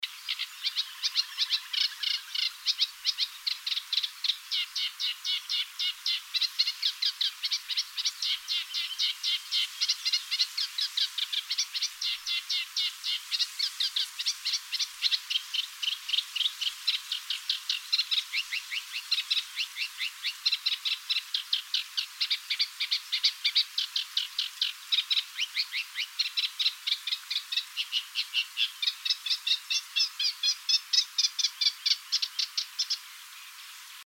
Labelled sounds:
Eurasian Reed Warbler (Acrocephalus scirpaceus)
- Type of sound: song
- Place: Eittinger Weiher, Oberbayern, Bayern, Germany
- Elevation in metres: 440
- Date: 2017-05-19 10:00